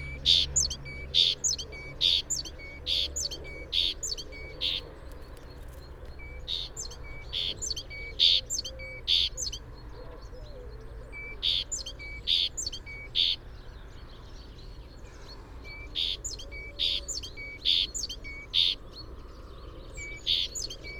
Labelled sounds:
Great Tit (Parus major)
- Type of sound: call